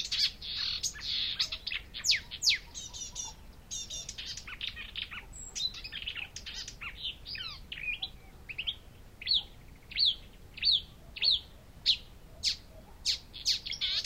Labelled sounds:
Marsh Warbler (Acrocephalus palustris)
- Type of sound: song